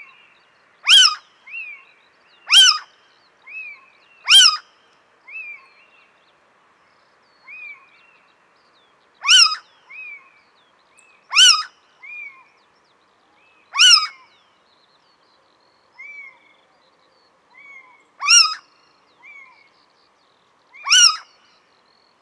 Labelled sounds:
Little Owl (Athene noctua)